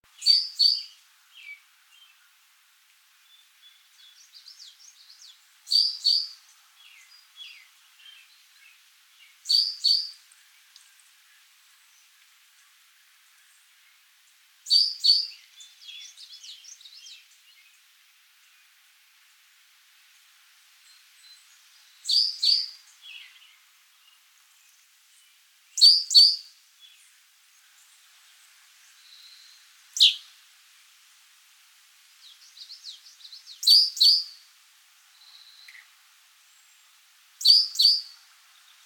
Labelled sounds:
Spotted Towhee (Pipilo maculatus)
- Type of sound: double whistle
- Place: Magnuson Park Kingfisher Basin, King County, Washington, United States
- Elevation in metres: 20
- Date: 2015-05-30 05:30
- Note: Bird perched on the top of a small deciduous tree at the of the forest